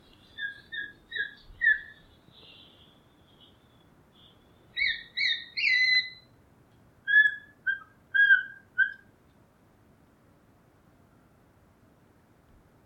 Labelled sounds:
Eurasian Pygmy Owl (Glaucidium passerinum)
- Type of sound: call
- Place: Prestine (near Campolaro), Province of Brescia, Lombardy, Italy
- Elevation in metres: 1400
- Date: 2021-10-20 07:00